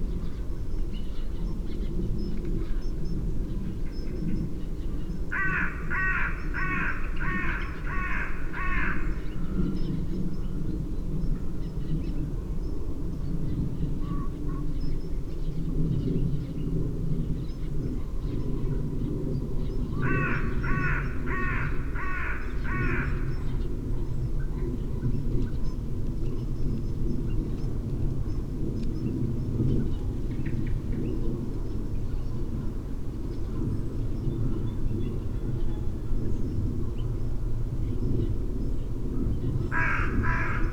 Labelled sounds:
Carrion Crow (Corvus corone)